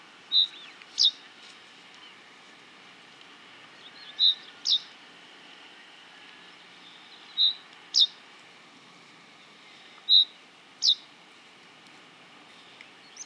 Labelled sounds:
Common Reed Bunting (Emberiza schoeniclus)
- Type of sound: imitation, song
- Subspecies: witherbyi
- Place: Arrondissement d'Arles (near Arles), Bouches-du-Rhône, Provence-Alpes-Côte d'Azur, France
- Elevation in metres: 0
- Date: 2023-03-31 08:30